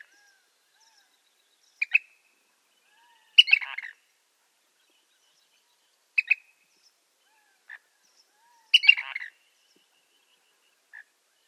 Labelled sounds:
Ash-throated Flycatcher (Myiarchus cinerascens)